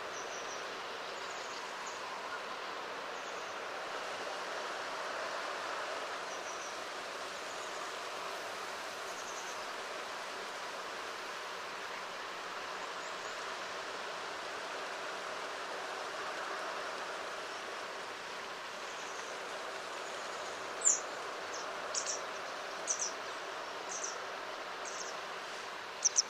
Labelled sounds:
Grey Wagtail (Motacilla cinerea)
- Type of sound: call